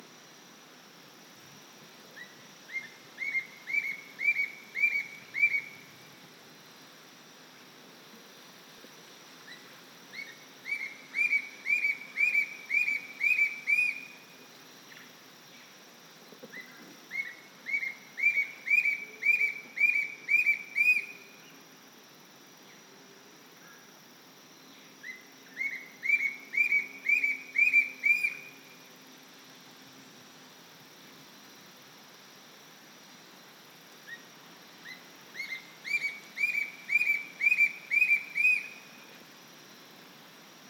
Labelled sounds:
Bright-rumped Attila (Attila spadiceus)
- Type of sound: song
- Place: North of Picaflor, José Miguel de Velasco, Santa Cruz Department, Bolivia
- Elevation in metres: 200
- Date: 2021-05-23 06:42